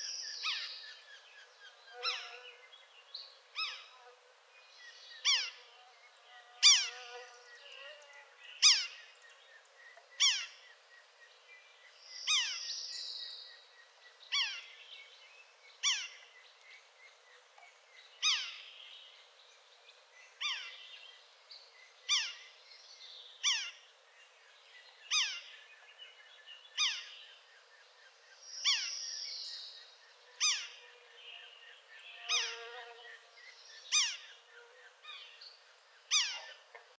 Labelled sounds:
Red-naped Sapsucker (Sphyrapicus nuchalis)
- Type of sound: call